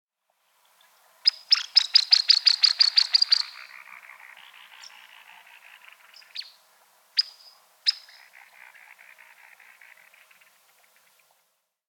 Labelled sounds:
Black-fronted Dotterel (Elseyornis melanops)
- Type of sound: call
- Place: Bowra Station, near Cunnamulla, Queensland, Australia
- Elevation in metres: 200
- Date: 2018-08-20 02:00